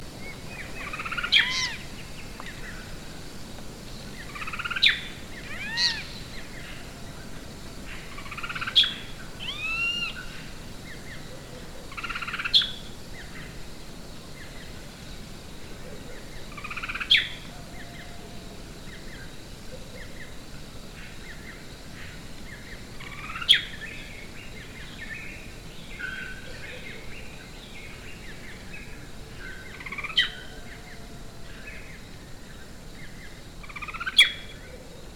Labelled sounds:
Greyish Mourner (Rhytipterna simplex)
- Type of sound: song
- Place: Itanhaém, Sao Paulo, Brazil
- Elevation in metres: 0
- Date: 2004-08-12 10:00
- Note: ID certainty 100%. (Archiv. tape 336 side A track 7 seq. C)